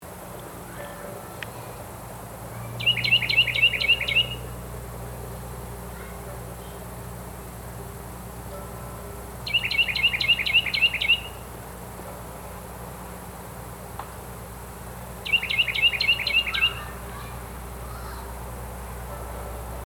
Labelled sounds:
Carolina Wren (Thryothorus ludovicianus)
- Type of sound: song
- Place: Monhegan, Lincoln County, Maine, United States
- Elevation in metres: 0
- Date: 2021-10-12 09:00